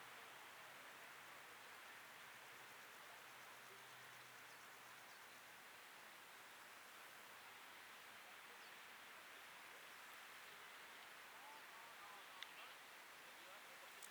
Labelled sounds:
French Grasshopper (Chorthippus saulcyi)
- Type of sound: calling song